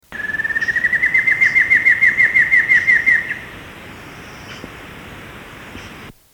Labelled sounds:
Giant Antshrike (Batara cinerea)
- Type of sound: song
- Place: Jujuy; Calilegua National Park, Argentina